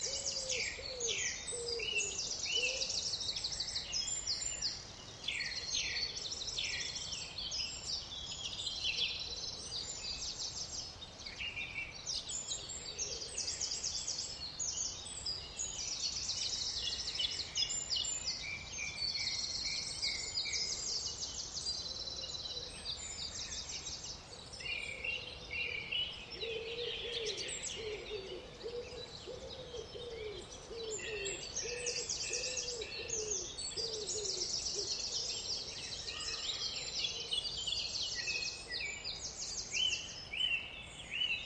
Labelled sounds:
Song Thrush (Turdus philomelos)
- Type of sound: song
- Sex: male
- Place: Poitiers, Vienne, Nouvelle-Aquitaine, France
- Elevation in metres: 80
- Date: 2018-04-14 06:30
- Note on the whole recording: River bank. Perched atop a tree. Another song thrush is singing nearby (left channel) No cut in the recording. Second part of a one hour-long recording (following XC439345) The foreground singer returns to his perch at 2:20 after a short absence